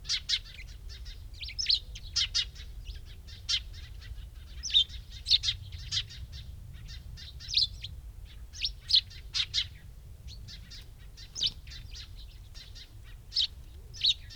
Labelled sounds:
Eurasian Tree Sparrow (Passer montanus)
- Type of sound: call